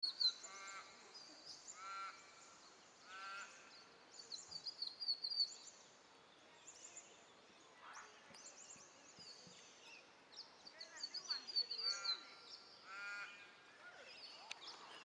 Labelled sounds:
Scarlet Robin (Petroica boodang)
- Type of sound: song
- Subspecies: campbelli
- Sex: male
- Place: Donnelly River, Shire of Nannup, Western Australia, Australia
- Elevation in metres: 260
- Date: 2011-05-01 08:30